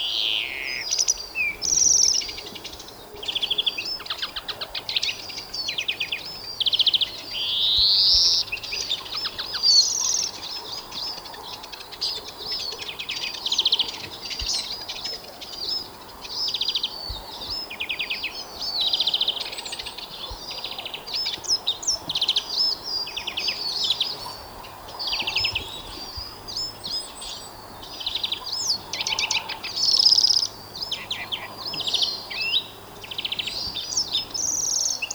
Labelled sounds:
European Greenfinch (Chloris chloris)
- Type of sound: song